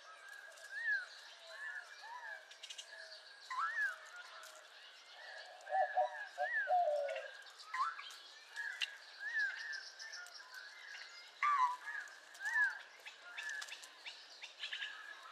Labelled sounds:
Sinaloa Crow (Corvus sinaloae)
- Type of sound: call